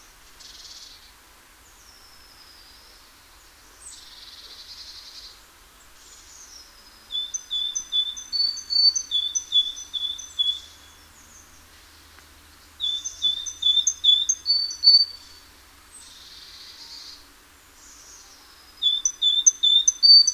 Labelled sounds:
Great Tit (Parus major)
- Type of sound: song